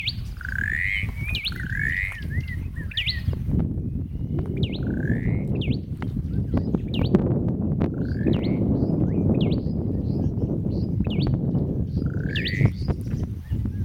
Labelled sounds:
Slate-colored Boubou (Laniarius funebris)
- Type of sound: call
- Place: Kongelai Escarpment, Kenya
- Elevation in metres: 1600
- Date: 2023-04-11 06:30